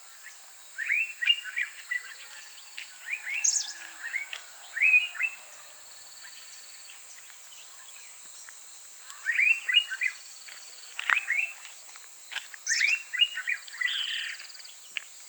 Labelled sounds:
Yellow-browed Bulbul (Acritillas indica)
- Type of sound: call
- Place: Manipal, Udupi, Karnataka, India
- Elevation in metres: 100
- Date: 2016-11-23 08:00